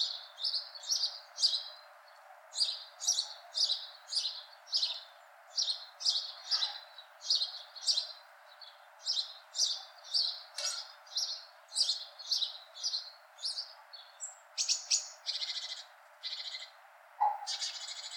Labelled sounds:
Eurasian Tree Sparrow (Passer montanus)
- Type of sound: song